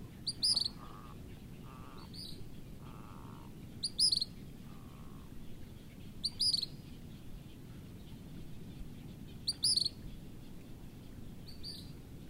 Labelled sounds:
Grey Kingbird (Tyrannus dominicensis)
- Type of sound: song